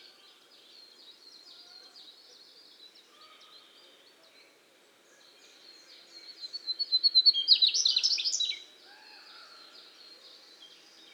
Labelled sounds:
Mugimaki Flycatcher (Ficedula mugimaki)
- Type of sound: song